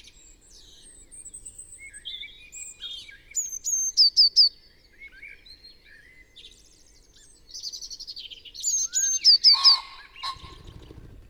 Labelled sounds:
Eurasian Blue Tit (Cyanistes caeruleus)
- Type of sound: call